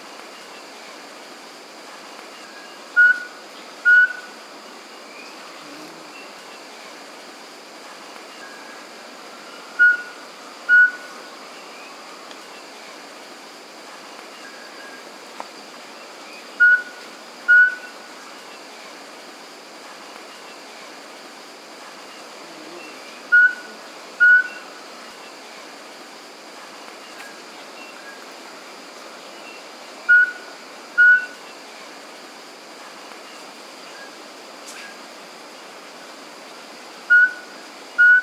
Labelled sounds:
Mountain Scops Owl (Otus spilocephalus)
- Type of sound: song